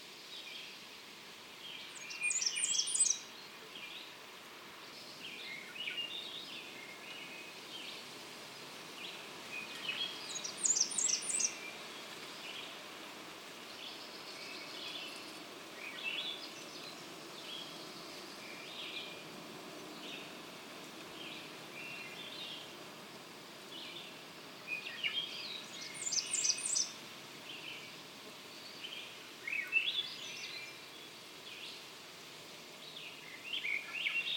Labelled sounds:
Blackburnian Warbler (Setophaga fusca)
- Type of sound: song
- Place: East Inlet Road, Coos Co., New Hampshire, United States
- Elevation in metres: 600
- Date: 2021-06-18 05:00